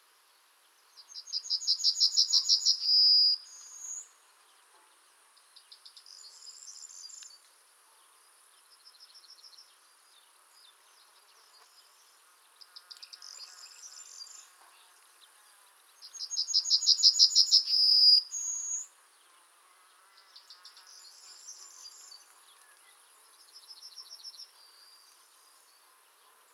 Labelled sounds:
Yellowhammer (Emberiza citrinella)
- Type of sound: song